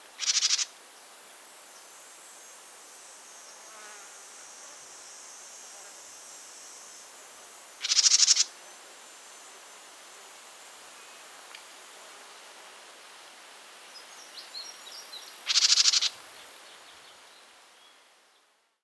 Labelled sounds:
House Wren (Troglodytes aedon)
- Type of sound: call